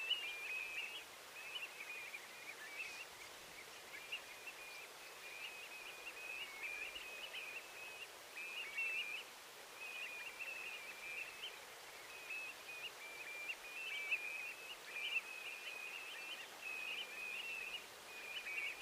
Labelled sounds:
Common Ringed Plover (Charadrius hiaticula)